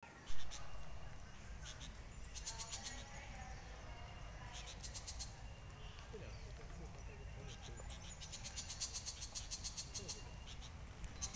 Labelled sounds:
Brown Shrike (Lanius cristatus)
- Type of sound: call
- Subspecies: superciliosus
- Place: Xi Shuang Ban Na Dai Zu Zi Zhi Zhou, Yunnan, China
- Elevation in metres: 550
- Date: 2023-01-23 08:56